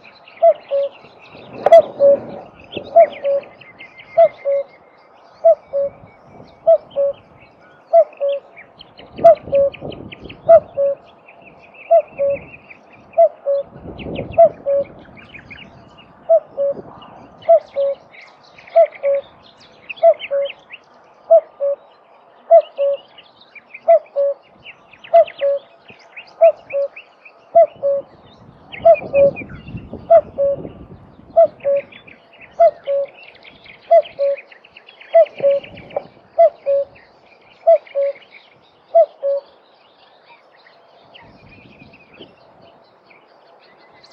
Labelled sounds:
Common Cuckoo (Cuculus canorus)